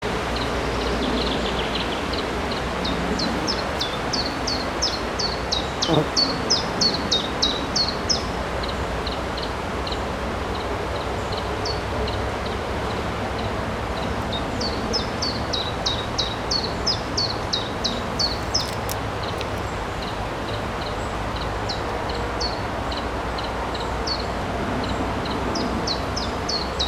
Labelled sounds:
Common Chiffchaff (Phylloscopus collybita)
- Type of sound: call, song
- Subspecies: abietinus
- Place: Cheboksary, gorod Cheboksary, Chuvashia, Russian Federation
- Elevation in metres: 170
- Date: 2015-06-15 12:30